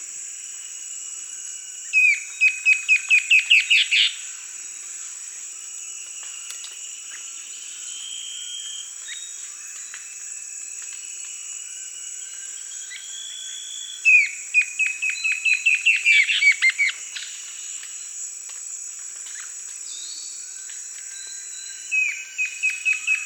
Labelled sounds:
Spix's Warbling Antbird (Hypocnemis striata)
- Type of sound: song